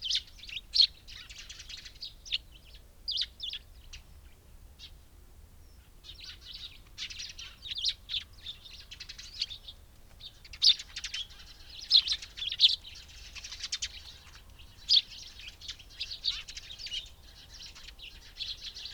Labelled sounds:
Eurasian Tree Sparrow (Passer montanus)
- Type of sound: call